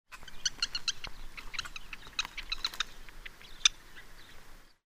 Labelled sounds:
Australian Crake (Porzana fluminea)
- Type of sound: call
- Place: Deniliquin area, New South Wales, Australia
- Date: 2023-10-16 17:00